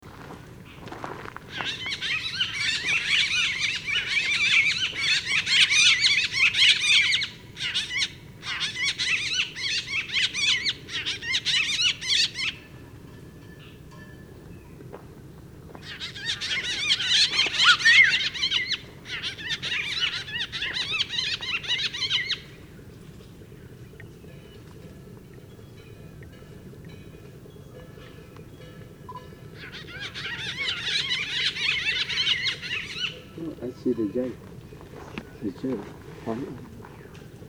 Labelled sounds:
Indochinese Cuckooshrike (Lalage polioptera)
- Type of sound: call
- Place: Yok Don National Park, Đắk Lắk, Vietnam
- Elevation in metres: 190
- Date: 2017-02-10 07:23
- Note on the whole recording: A flock of six birds in bushes some 40 m away. While I was pretty confident about the identification at the time of recording, comparison with other recordings at XC (though those are mostly song) casts some doubt about ID correctness. Let this be noted